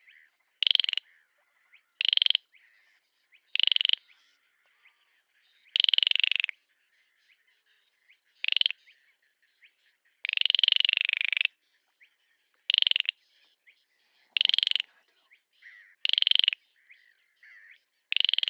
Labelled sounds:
Baillon's Crake (Zapornia pusilla)
- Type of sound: song